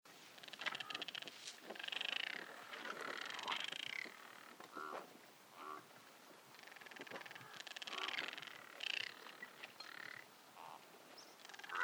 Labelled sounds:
Crested Caracara (Caracara plancus)
- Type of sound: call
- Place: near Buena Vista, Baja California Sur, Mexico
- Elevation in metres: 80
- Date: 2019-02-21 17:32
- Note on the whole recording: 60+ Common Ravens, 60+ Crested Caracras (and some completely silent Turkey Vultures), most not vocalizing at all, at a dump; many, many intervals shortened to remove some of the worst dump noise, but many ugly spots remain; most Caracara calls are of perched birds, and most thought to be from agonistic interactions in the dump (food fight!); the rapid guttural series of notes are the ones I know, while other vocalizations, e.g., 1:02 to 1:06, are ones I suspect are Caracara, and not Raven